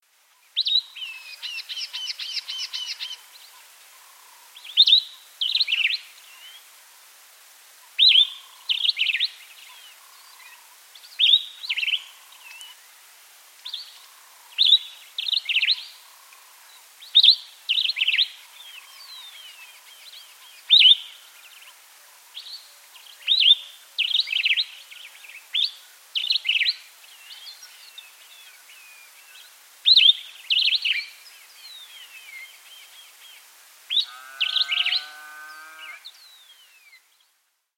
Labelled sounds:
Sombre Greenbul (Andropadus importunus)
- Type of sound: call, song
- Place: Sibuya Private Reserve, Port Alfred, Western District, Eastern Cape, South Africa
- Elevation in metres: 40
- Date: 2021-06-06 09:36
- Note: Calling from vally bush, answered by at least one other bird. Includes "wheezing" call